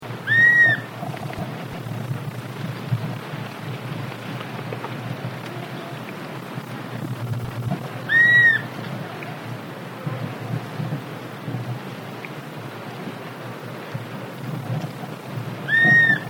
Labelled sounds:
Swainson's Flycatcher (Myiarchus swainsoni)
- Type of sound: call
- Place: General location in Beni department, Beni, Bolivia
- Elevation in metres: 125
- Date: 1998-06-23 11:28
- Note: Certainty: 90%. Not seen well. The identification is solely based on the similarity of these calls to those on Jacques Vieillard's CD Guia Sonora das Aves do Brasil, CD 1